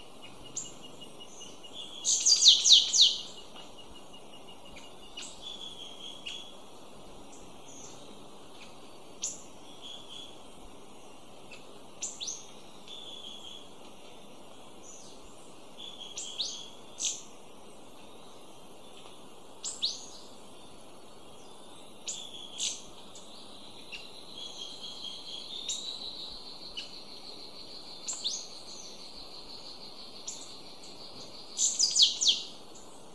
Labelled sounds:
Black-faced Grosbeak (Caryothraustes poliogaster)